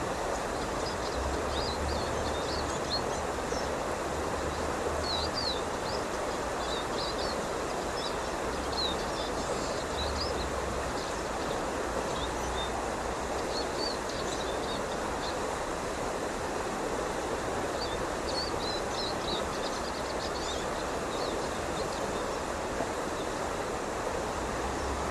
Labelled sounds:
Eurasian Siskin (Spinus spinus)